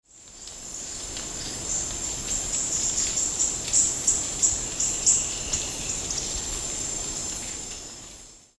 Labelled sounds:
Slate-colored Grosbeak (Saltator grossus)
- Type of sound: call
- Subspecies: saturatus
- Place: Esmeraldas: Cooperativa Nueva Aurora, Río Guaduero, Ecuador
- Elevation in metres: 350
- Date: 2001-04-22